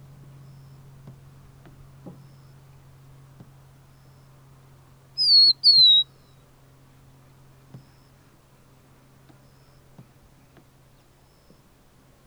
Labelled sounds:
Rufous-naped Lark (Mirafra africana)
- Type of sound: call